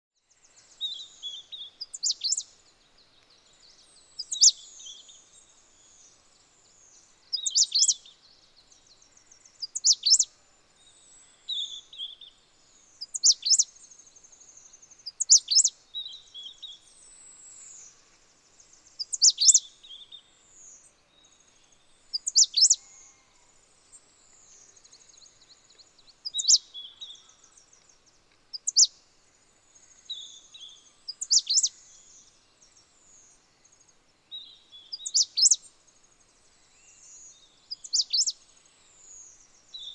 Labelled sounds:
Tytler's Leaf Warbler (Phylloscopus tytleri)
- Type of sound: song
- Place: Lokat Bangus (Little Bangus Valley), Jammu and Kashmir, India
- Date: 2019-06-28 5:58